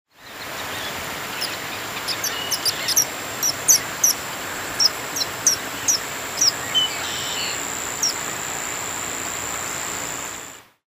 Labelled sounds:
White-rumped Sandpiper (Calidris fuscicollis)
- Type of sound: flight call
- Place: Black Point Wildlife Drive, Merritt Island NWR, Florida, United States
- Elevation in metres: 0
- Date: 2016-05-10 08:59
- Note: two in short flight